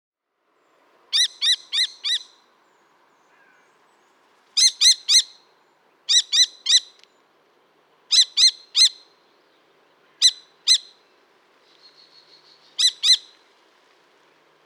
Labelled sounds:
Common Kestrel (Falco tinnunculus)
- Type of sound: alarm call
- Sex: female
- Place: Enebågsudden, Brevik, Västergötland, Sweden
- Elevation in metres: 90
- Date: 2016-07-03 05:45
- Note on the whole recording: Strong wind